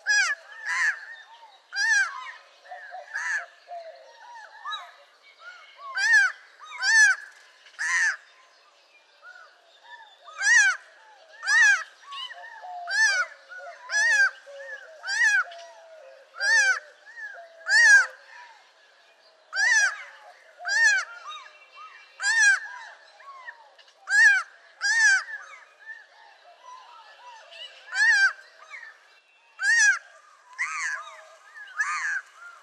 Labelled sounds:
Sinaloa Crow (Corvus sinaloae)
- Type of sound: call